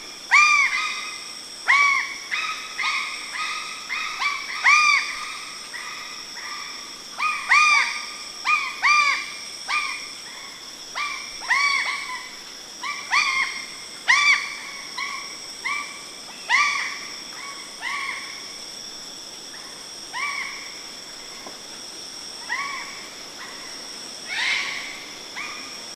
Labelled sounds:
Grey Crow (Corvus tristis)